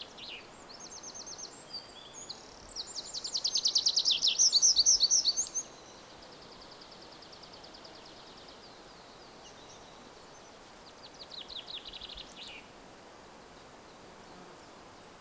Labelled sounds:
Tree Pipit (Anthus trivialis)
- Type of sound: song